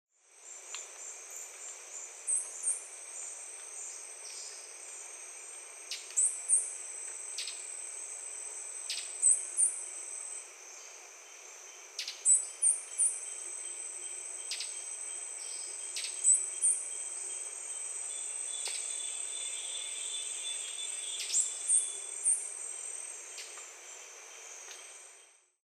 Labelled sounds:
Fulvous-crested Tanager (Tachyphonus surinamus)
- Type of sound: call, song
- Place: Reserva Florestal Adolpho Ducke, Manaus, Amazonas, Brazil
- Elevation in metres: 80
- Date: 2014-07-17 12:00